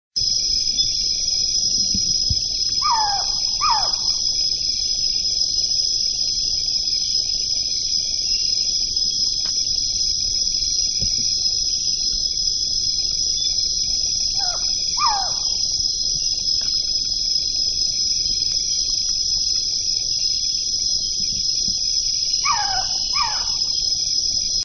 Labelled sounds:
Tawny-bellied Screech Owl (Megascops watsonii)
- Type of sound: call
- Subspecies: usta
- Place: Belo Monte, right bank of Rio Xingu, Pará, Brazil
- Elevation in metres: 70
- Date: 2007-07-08 20:00